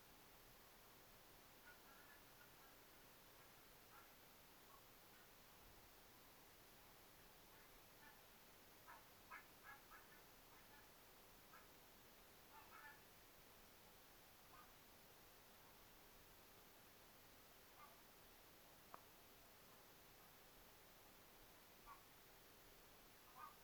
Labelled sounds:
Barnacle Goose (Branta leucopsis)
- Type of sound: nocturnal flight call
- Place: Minnertsga, Waadhoeke, Friesland, Netherlands
- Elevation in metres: 0
- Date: 2021-05-16 23:30